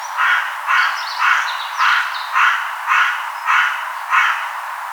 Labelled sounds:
Carrion Crow (Corvus corone)
- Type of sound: call
- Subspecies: orientalis
- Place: Baikal Ringing Station, Tankhoy, Irkutsk, Russian Federation
- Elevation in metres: 440
- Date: 2018-06-06 19:50